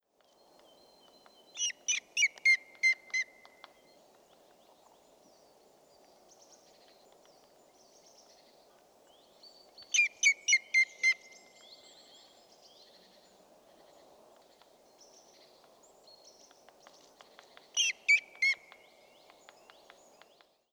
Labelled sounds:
Grey-headed Woodpecker (Picus canus)
- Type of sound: song
- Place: Häggnäs, Vindeln Municipality, Västerbottens län, Sweden
- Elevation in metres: 130
- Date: 2019-02-19 09:30